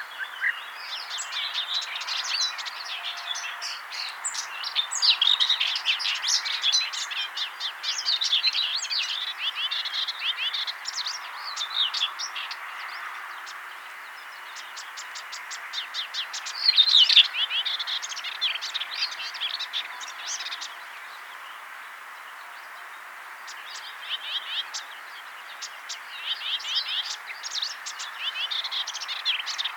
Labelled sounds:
Melodious Warbler (Hippolais polyglotta)
- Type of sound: song